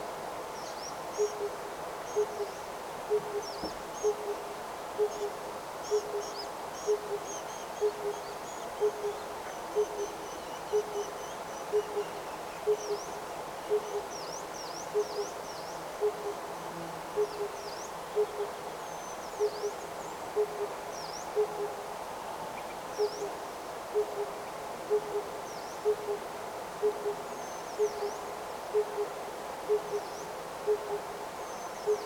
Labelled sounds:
Oriental Cuckoo (Cuculus optatus)
- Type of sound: song